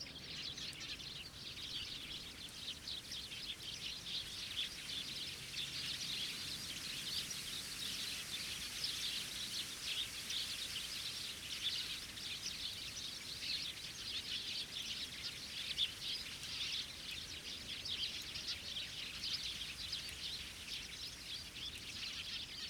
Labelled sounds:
Eurasian Tree Sparrow (Passer montanus)
- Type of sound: call